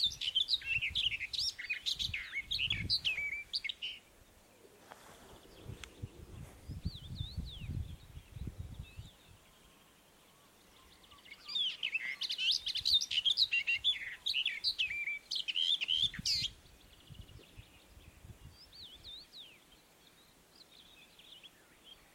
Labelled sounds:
Barred Warbler (Curruca nisoria)
- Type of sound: song